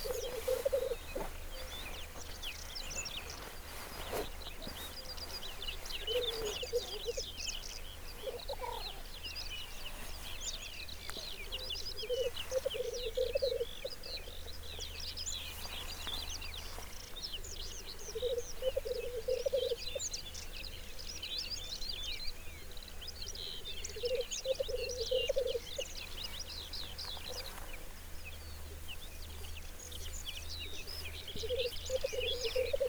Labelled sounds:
Black Grouse (Lyrurus tetrix)
- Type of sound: song